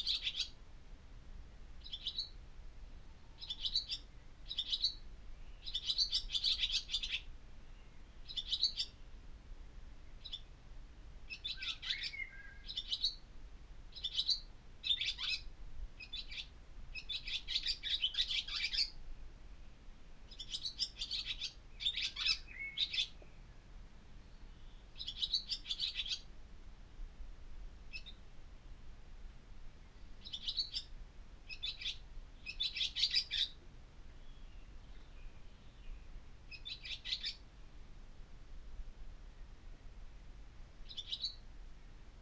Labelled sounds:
Barn Swallow (Hirundo rustica)